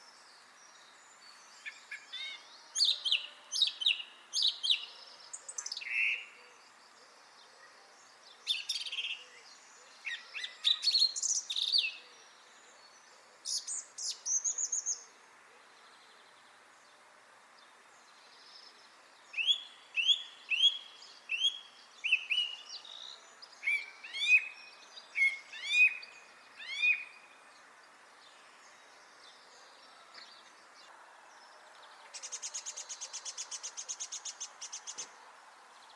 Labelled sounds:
Song Thrush (Turdus philomelos)